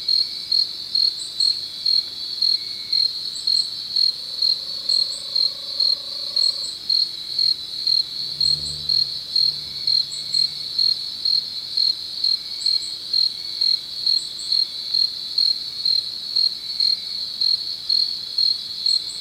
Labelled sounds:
West Peruvian Screech Owl (Megascops roboratus)
- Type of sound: song